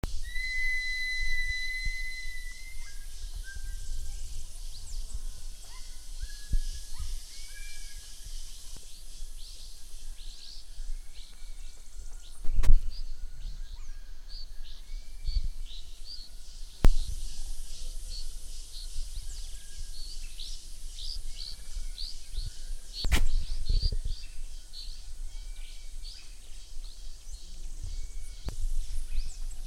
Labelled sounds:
Great Black Hawk (Buteogallus urubitinga)
- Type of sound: song
- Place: Presidente Figueiredo, Amazonas, Brazil
- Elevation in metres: 40
- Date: 2010-09-30 08:30